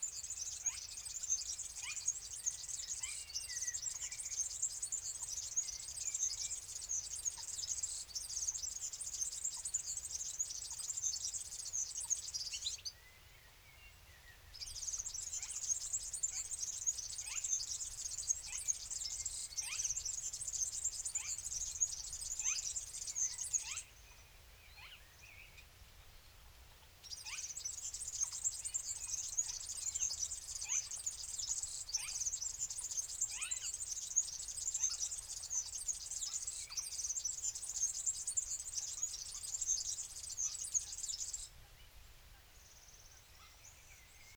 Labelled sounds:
European Serin (Serinus serinus)
- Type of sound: song